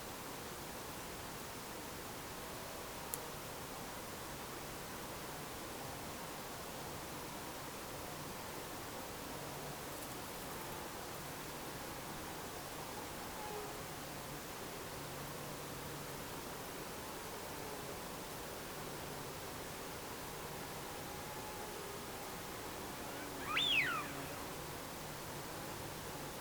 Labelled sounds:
Eurasian Wigeon (Mareca penelope)
- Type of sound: song